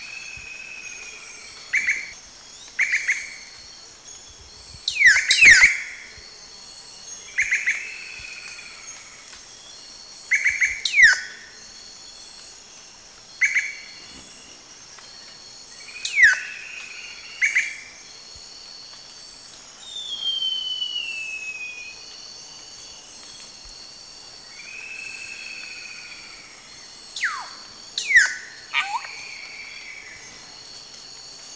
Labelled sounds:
Cayenne Jay (Cyanocorax cayanus)
- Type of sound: call
- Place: Lower Rio Caura area, Bolivar, Venezuela
- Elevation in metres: 50
- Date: 1993-10-30
- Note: ID certainty 100%. (Archiv. tape 5 side A track 15 seq. B)